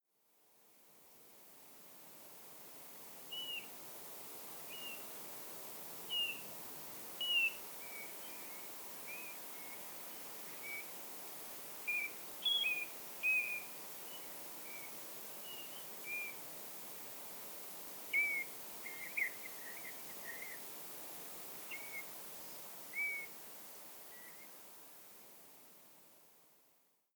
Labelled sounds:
European Golden Plover (Pluvialis apricaria)
- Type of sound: flight call, nocturnal flight call
- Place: Oosterend, Terschelling, Netherlands
- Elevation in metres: 0
- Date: 2022-11-12 01:35